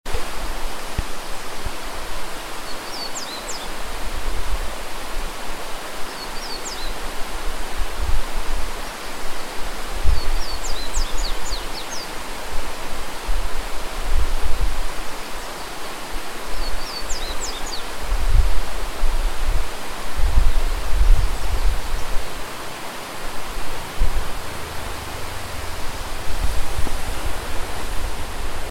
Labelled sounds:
Yellow-bellied Seedeater (Sporophila nigricollis)
- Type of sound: song
- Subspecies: nigricollis
- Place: Otanche, Boyacá, Otanche, La Ye, Serranía de las Quinchas, Colombia
- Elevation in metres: 850
- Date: 2015-11-02 06:30